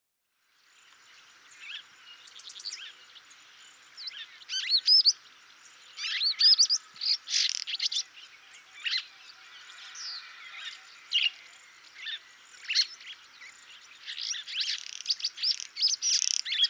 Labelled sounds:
Wire-tailed Swallow (Hirundo smithii)
- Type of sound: song
- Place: Gibe gorge area, Ethiopia
- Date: 2015-12-20 9:00